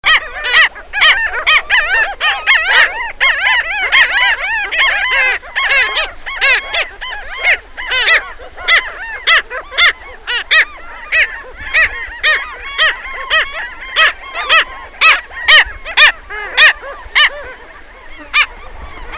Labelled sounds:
Black Skimmer (Rynchops niger)
- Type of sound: flight call
- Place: Carauari, State of Amazonas, Brazil
- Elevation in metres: 100
- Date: 2014-09-10 10:30